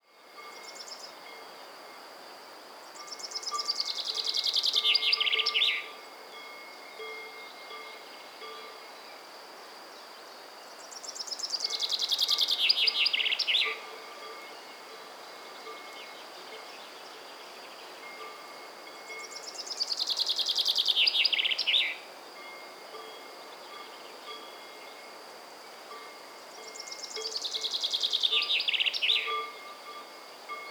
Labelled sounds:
Common Chaffinch (Fringilla coelebs)
- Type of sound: song
- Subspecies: coelebs
- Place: Noalhac, Lozère, Languedoc-Roussillon Midi-Pyrénées, France
- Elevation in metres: 1200
- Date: 2016-06-25 19:40